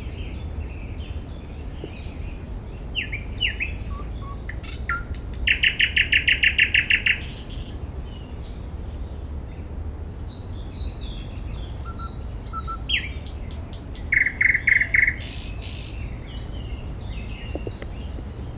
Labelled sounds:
Thrush Nightingale (Luscinia luscinia)
- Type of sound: song